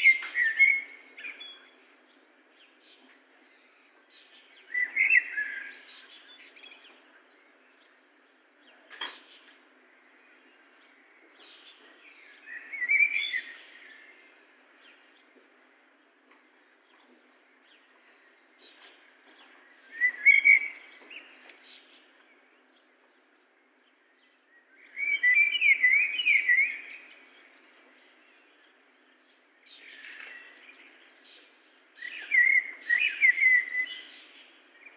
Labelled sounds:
Common Blackbird (Turdus merula)
- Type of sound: song